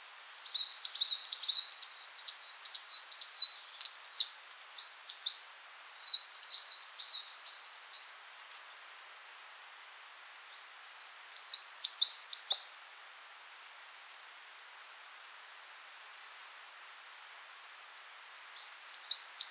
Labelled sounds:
Coal Tit (Periparus ater)